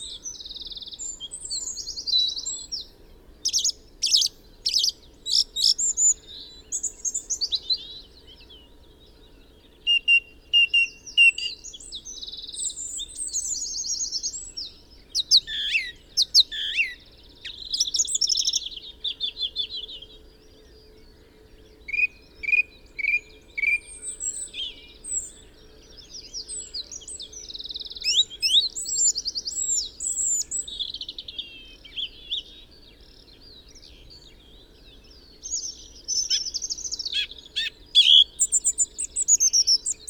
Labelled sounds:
Song Thrush (Turdus philomelos)
- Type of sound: song